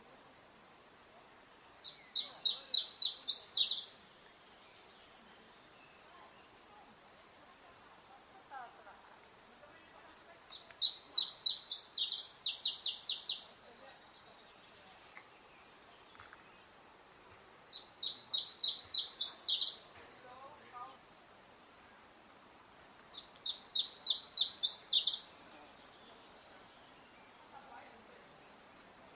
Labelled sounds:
Iberian Chiffchaff (Phylloscopus ibericus)
- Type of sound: song